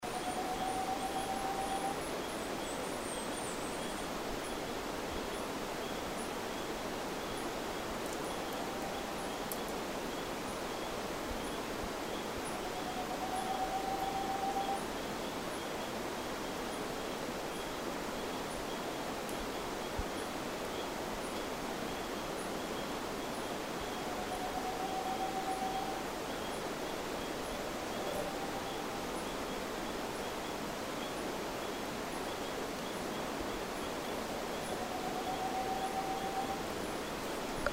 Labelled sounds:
Moustached Antpitta (Grallaria alleni)
- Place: Colombia Otun-Quimbaya. Pereira. Risaralda deparment., Colombia
- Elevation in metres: 1950
- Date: 2011-02-11 9:15